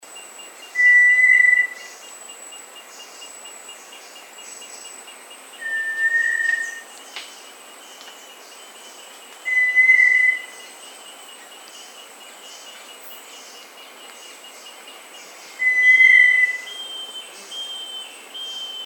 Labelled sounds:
Little Tinamou (Crypturellus soui)
- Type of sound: song
- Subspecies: caucae
- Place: RNA El Paujil, Serrania de las Quinchas, Santander, Colombia
- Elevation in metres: 280
- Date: 2007-11-29 10:28